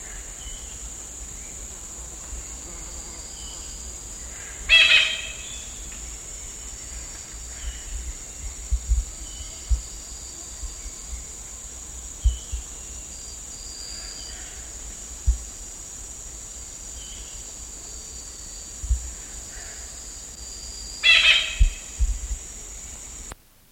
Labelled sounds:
Bornean Peacock-Pheasant (Polyplectron schleiermacheri)
- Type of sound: call
- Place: Sungai Wain Protection Forest, East Kalimantan, Borneo, Indonesia
- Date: 2001-12-20
- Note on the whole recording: Previously published on AVoCet as AV5523. Certainty: 100%. ID determined by: not specifically indicated; fairly similar to XC 33422. GPS: xeno-canto. this call seems to be an alarm but its also maybe a contact call and is often given preceding the double-note whistle